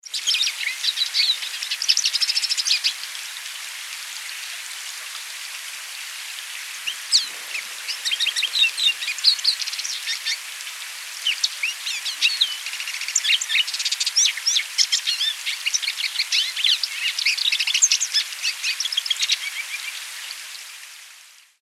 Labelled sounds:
Yellow-rumped Siskin (Spinus uropygialis)
- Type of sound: song
- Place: El Yeso, Region Metropolitana, Chile
- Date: 2003-02-03